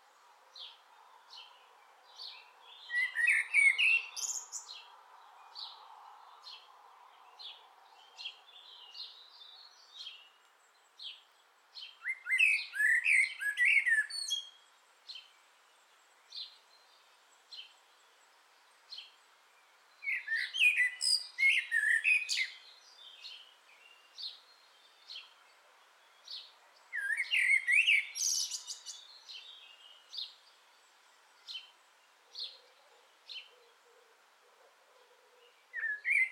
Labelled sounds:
Common Blackbird (Turdus merula)
- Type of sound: song